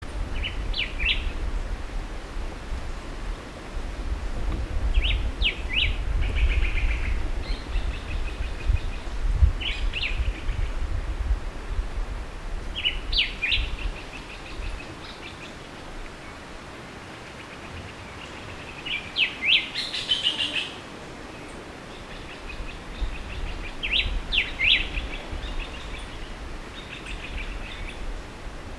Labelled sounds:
Black-whiskered Vireo (Vireo altiloquus)
- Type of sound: song
- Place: Puerto Plata, Dominican Republic
- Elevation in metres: 60
- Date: 2015-01-24 12:00